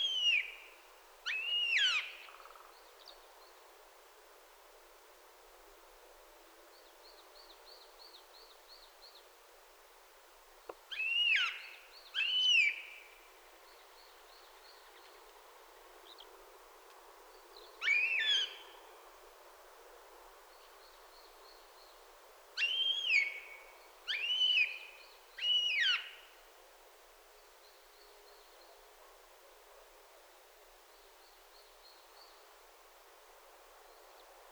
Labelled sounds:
Eurasian Jay (Garrulus glandarius)